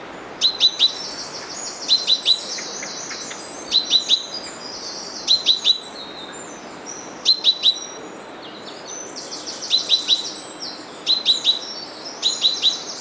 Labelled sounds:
Great Tit (Parus major)
- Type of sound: alarm call
- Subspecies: newtoni
- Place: United Kingdom Holy Vale, St Mary's, Isles of Scilly, England, United Kingdom
- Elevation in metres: 10
- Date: 2013-02-03 14:07